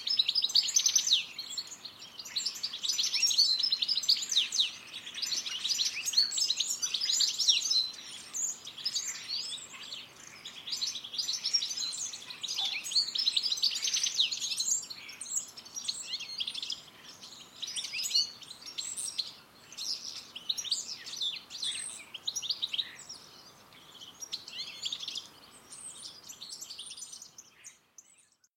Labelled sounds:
European Goldfinch (Carduelis carduelis)